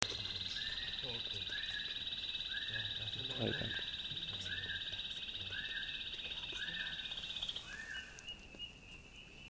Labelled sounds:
Black-fronted Wood Quail (Odontophorus atrifrons)
- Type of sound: song
- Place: RNA El Dorado, Sierra de Santa Marta, Magdalena, Colombia
- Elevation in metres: 2200
- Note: Recording also includes playback of Scytalopus latebricola from Krabbe's Santa Marta CD (not an actual bird). Formerly mis-ID'd as Strong-billed Woodcreeper, which has a similar structured call but different timbre